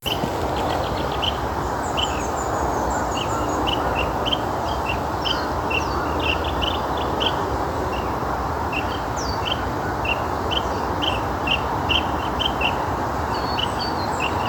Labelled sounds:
Rainbow Bee-eater (Merops ornatus)
- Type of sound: call
- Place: Aspley, Brisbane City, Queensland, Australia
- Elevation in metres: 30
- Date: 2020-06-19 09:29